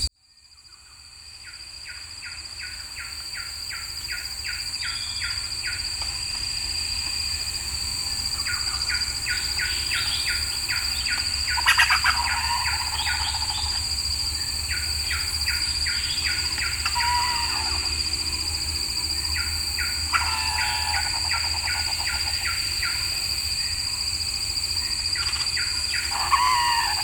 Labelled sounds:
Mountain Peacock-Pheasant (Polyplectron inopinatum)
- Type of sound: call
- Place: Japanese garden. Bukit Tinggi, Pahang, Malaysia
- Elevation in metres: 1000
- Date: 2022-08-19 08:15